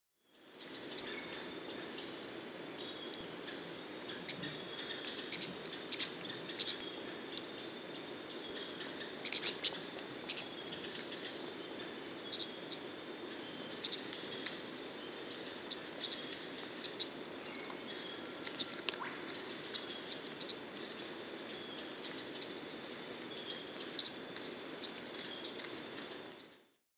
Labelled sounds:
White-browed Scrubwren (Sericornis frontalis)
- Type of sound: call
- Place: Werrikimbe National Park, Australia
- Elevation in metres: 1100
- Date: 2019-07-25 08:30